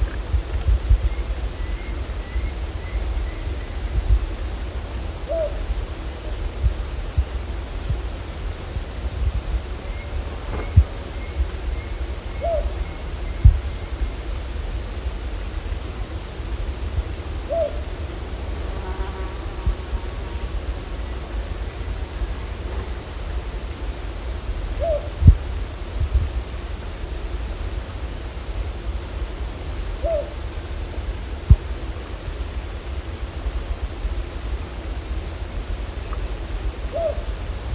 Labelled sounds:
Jocotoco Antpitta (Grallaria ridgelyi)
- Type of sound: call